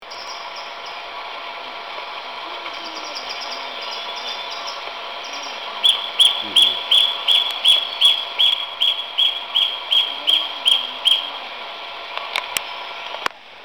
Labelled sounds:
Himalayan Cutia (Cutia nipalensis)
- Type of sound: song
- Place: Hkakaborazi National Park, Myanmar
- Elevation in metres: 2004